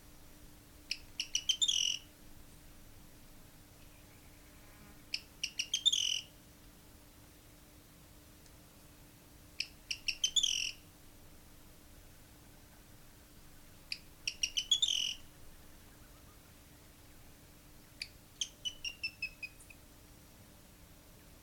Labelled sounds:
Pearly-vented Tody-Tyrant (Hemitriccus margaritaceiventer)